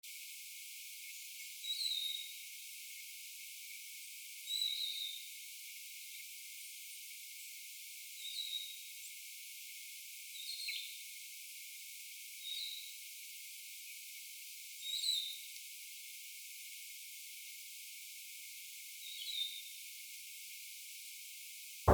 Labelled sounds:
Pine Grosbeak (Pinicola enucleator)
- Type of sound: call
- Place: Cheboksary, gorod Cheboksary, Республика Чувашская - Чувашия, Russian Federation
- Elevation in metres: 190
- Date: 2014-11-19 13:00